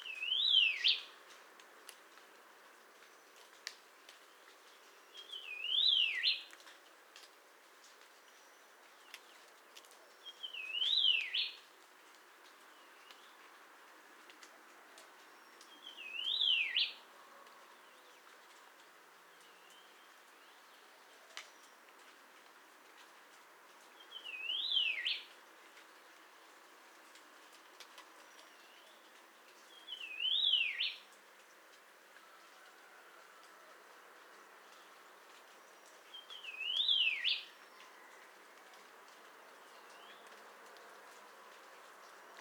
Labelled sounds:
Sunda Bush Warbler (Horornis vulcanius)
- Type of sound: song